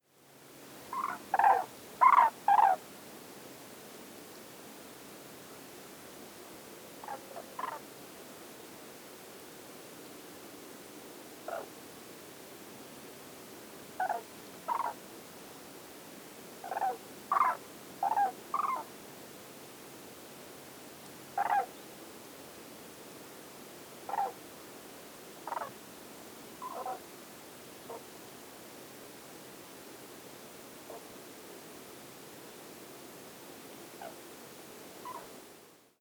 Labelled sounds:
Common Crane (Grus grus)
- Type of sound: flight call
- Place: Trizac, Cantal, Auvergne-Rhône-Alpes, France
- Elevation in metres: 1100
- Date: 2017-11-07 17:00
- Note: A group of 19 birds migrating, same as XC521509